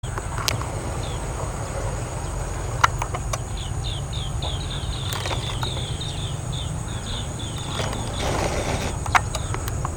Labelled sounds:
Asian Green Bee-eater (Merops orientalis)
- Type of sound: call
- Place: tx. Ninh Hòa, Khánh Hòa, Vietnam
- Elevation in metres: 10
- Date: 2016-01-09 09:00